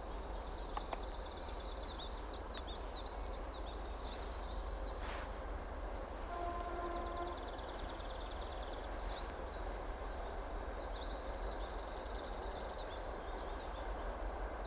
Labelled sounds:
Yellow-browed Warbler (Phylloscopus inornatus)
- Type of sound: song